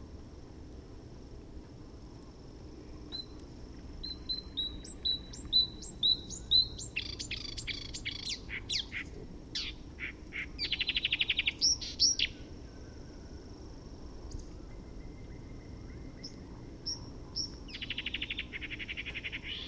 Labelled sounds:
Marsh Warbler (Acrocephalus palustris)
- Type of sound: song